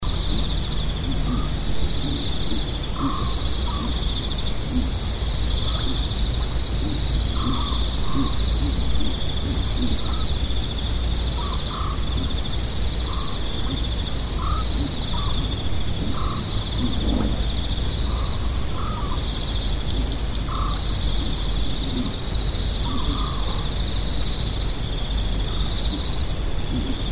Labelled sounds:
African Scops Owl (Otus senegalensis)
- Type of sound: call
- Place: Chiredzi, Masvingo Province, Zimbabwe
- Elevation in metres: 190
- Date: 2016-06-28 20:00
- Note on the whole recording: Hippos making a noise from the riverbed below